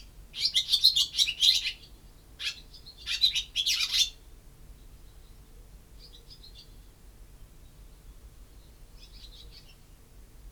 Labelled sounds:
Barn Swallow (Hirundo rustica)
- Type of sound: call